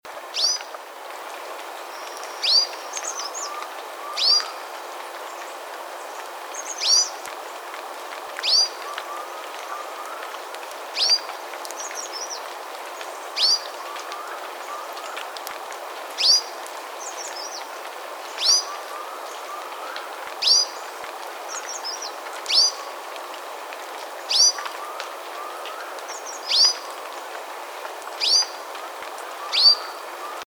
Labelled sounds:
Dark-rumped Rosefinch (Carpodacus edwardsii)
- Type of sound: call
- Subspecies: rubicundus
- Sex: female
- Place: Mishmi Hills nr Muyudia Pass, Arunachal Pradesh, India
- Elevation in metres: 2680
- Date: 2013-04-19 08:48